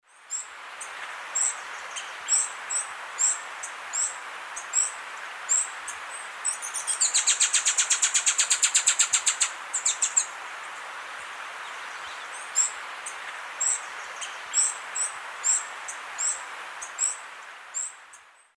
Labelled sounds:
Black-eared Hemispingus (Sphenopsis melanotis)
- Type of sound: call, song
- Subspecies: melanotis
- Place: Napo: 'Cabañas San Isidro', 1-2 km SW Cosanga, Ecuador
- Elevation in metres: 2050
- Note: Moore et al. 2013: Bird Sounds of Ecuador DVD Counter-calling birds